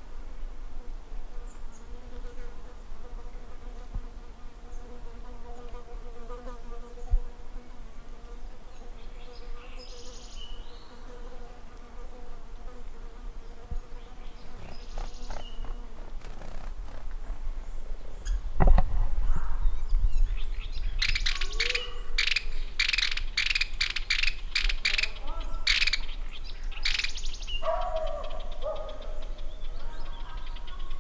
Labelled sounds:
Lulu's Tody-Flycatcher (Poecilotriccus luluae)
- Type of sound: call